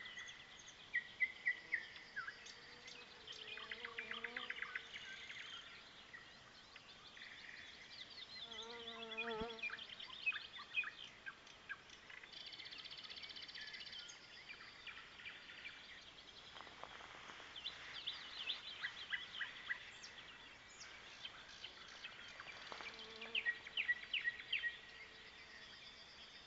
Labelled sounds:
Thrush Nightingale (Luscinia luscinia)
- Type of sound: song